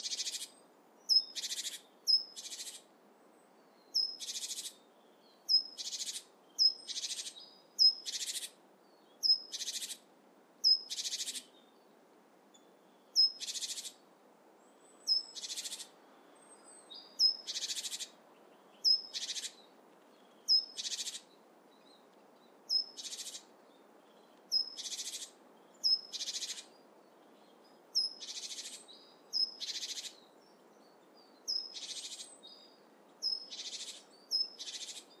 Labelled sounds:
Great Tit (Parus major)
- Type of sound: call
- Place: Dahme-Spreewald (near Königs Wusterhausen), Brandenburg, Germany
- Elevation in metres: 60
- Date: 2020-02-29 13:57